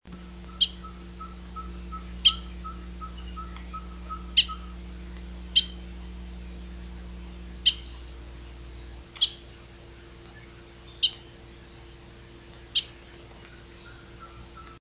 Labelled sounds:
White-lined Tanager (Tachyphonus rufus)
- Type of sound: call
- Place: Caatinga Vegetation at Parnamirin, west of state of Pernambuco, Brazil
- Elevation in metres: 300
- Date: 2004-07-08